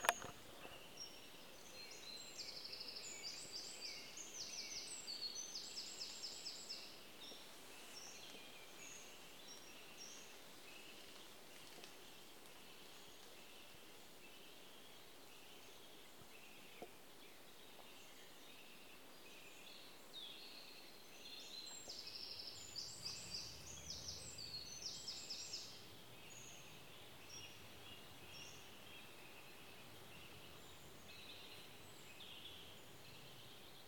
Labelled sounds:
Black Stork (Ciconia nigra)
- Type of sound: begging call, hatchling or nestling
- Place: Nancy, Meurthe-et-Moselle, Grand Est, France
- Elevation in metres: 200
- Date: 2022-07-01 10:00